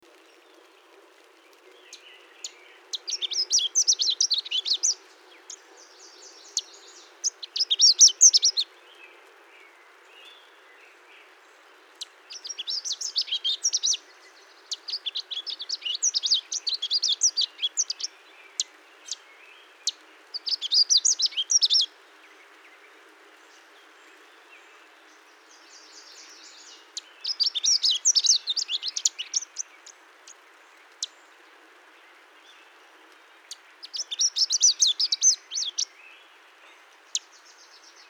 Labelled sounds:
Canada Warbler (Cardellina canadensis)
- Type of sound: call, song
- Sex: male
- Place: Elsen's Hill, DuPage County, Illinois, United States
- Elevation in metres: 240
- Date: 2019-05-21 07:16